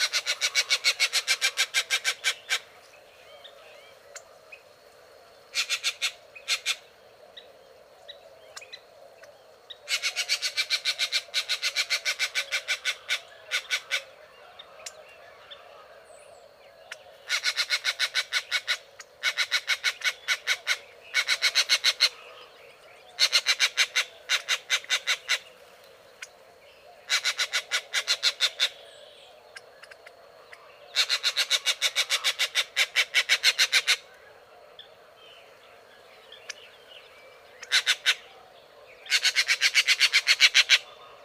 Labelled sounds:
Green Jay (Cyanocorax luxuosus)
- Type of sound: call